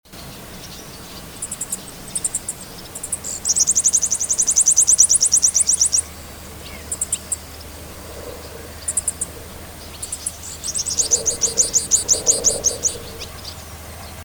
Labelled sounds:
Grassland Yellow Finch (Sicalis luteola)
- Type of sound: song
- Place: Mar de Ajó, La Costa, Buenos Aires, Argentina
- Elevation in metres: 10
- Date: 2018-12-05 11:00